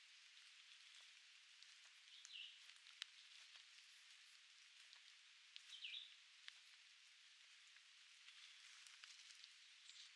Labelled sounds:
Red-eyed Vireo (Vireo olivaceus)
- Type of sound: song
- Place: Pista Claudio Coutinho, Rio de Janeiro, Brazil
- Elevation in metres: 0
- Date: 2016-11-05 13:20
- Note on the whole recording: Raining. Recording filtered